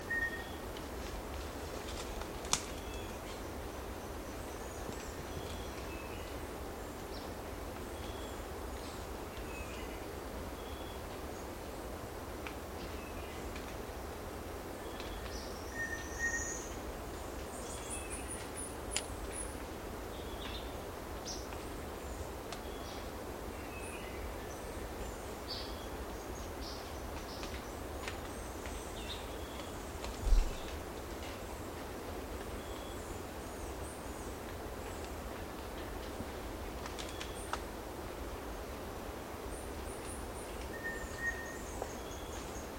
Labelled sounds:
Rufous-breasted Antthrush (Formicarius rufipectus)
- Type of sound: song
- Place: Altaquer, RN Rio Nambi, Narino, Colombia
- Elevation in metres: 1100
- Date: 2004-08-16 9:05